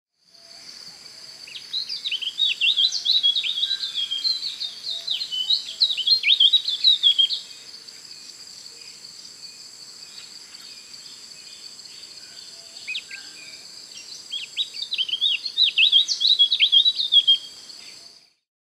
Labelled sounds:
Silvereye (Zosterops lateralis)
- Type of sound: song
- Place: Julatten, Mareeba Shire, Queensland, Australia
- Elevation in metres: 460
- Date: 2020-01-15 10:00